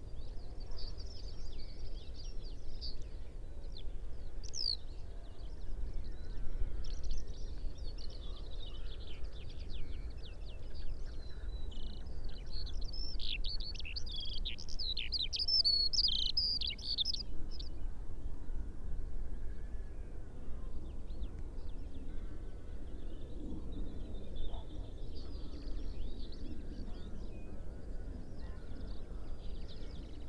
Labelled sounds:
Eurasian Skylark (Alauda arvensis)